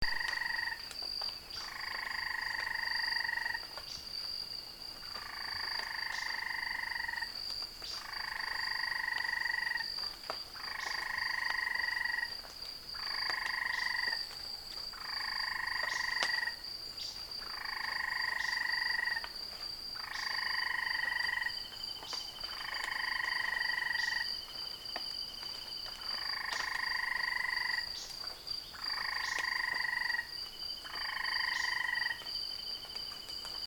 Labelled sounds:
Stiles's Tapaculo (Scytalopus stilesi)
- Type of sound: song
- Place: RNA Arrierito Anioqueño, Colombia
- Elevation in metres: 1650
- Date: 2010-01-24 10:00